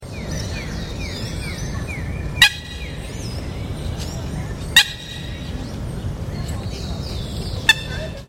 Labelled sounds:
Common Gallinule (Gallinula galeata)
- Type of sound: alarm call
- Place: Botanic Garden of São Paulo, São Paulo State, Brazil
- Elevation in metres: 700
- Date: 2011-09-30 09:00